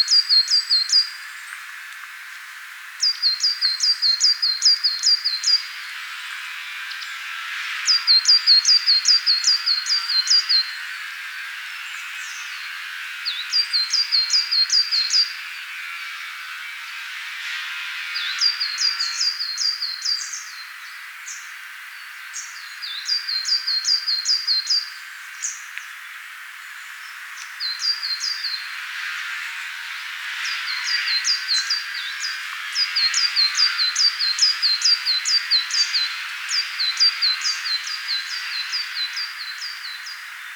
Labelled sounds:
Coal Tit (Periparus ater)
- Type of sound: song